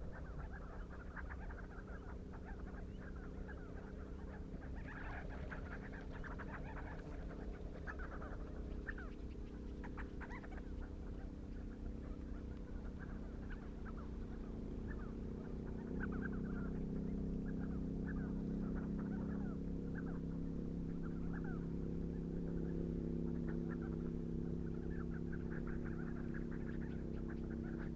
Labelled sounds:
Spotted Sandgrouse (Pterocles senegallus)
- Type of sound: call